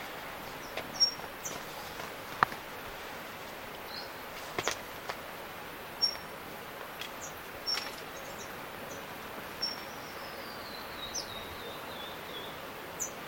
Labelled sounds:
Bluish Flowerpiercer (Diglossa caerulescens)
- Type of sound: call